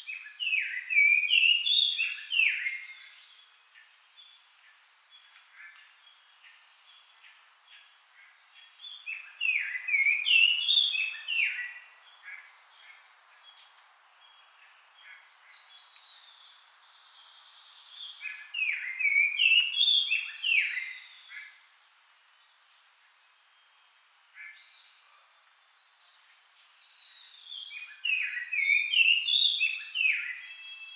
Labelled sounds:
Nava's Wren (Hylorchilus navai)
- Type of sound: song